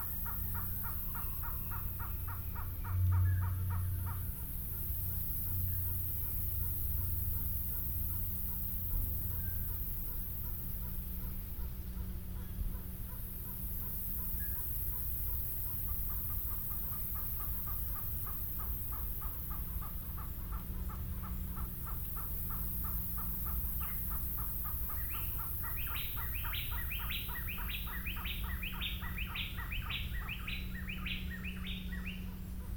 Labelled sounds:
Slaty-tailed Trogon (Trogon massena)
- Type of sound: song